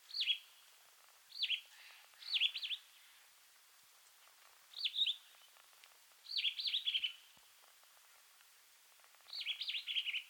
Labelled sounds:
Townsend's Solitaire (Myadestes townsendi)
- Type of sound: phrases
- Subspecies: townsendi
- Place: Middle Peak, San Diego, California, United States
- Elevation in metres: 1500
- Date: 1996-12-03
- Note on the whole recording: winter "song" or song phrases; multiple birds present; 2nd of three recordings on this date (the others are XC351895 and XC351897)